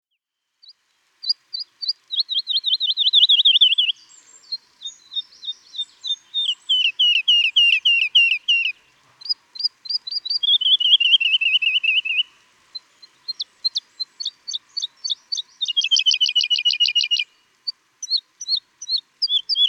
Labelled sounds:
Woodlark (Lullula arborea)